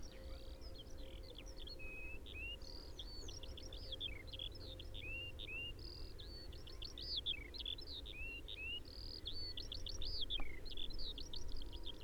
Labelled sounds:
Eurasian Skylark (Alauda arvensis)
- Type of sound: song
- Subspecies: arvensis
- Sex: male
- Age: adult
- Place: Ryedale District, (near Helperthorpe), North Yorkshire, England, United Kingdom
- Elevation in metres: 110
- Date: 2021-06-03 07:30